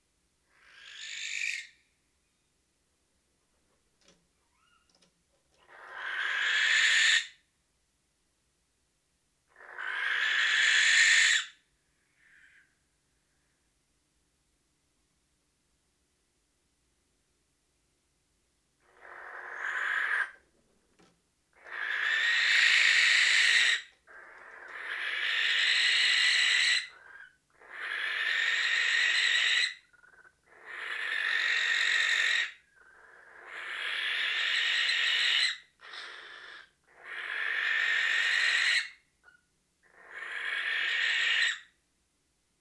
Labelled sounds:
Western Barn Owl (Tyto alba)